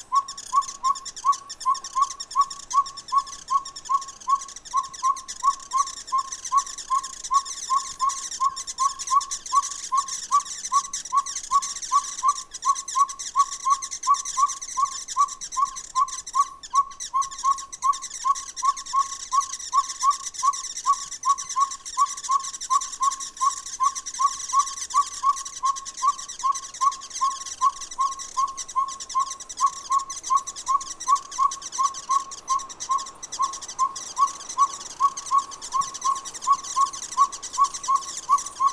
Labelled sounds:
Costa Rican Pygmy Owl (Glaucidium costaricanum)
- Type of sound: song